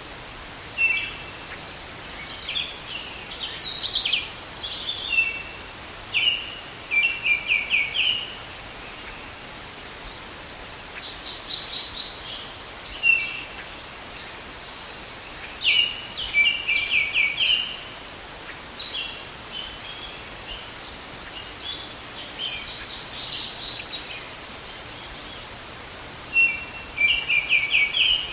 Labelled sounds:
Baltimore Oriole (Icterus galbula)
- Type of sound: song